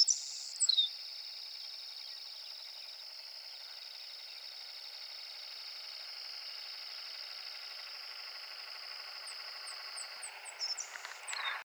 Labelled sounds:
Savannah Sparrow (Passerculus sandwichensis)
- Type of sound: song